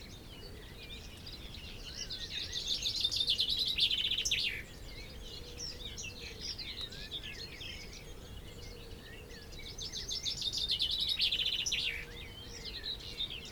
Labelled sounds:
Common Chaffinch (Fringilla coelebs)
- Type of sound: song
- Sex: male
- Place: Ryedale District (near Helperthorpe), North Yorkshire, England, United Kingdom
- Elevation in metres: 80
- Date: 2014-06-10 05:15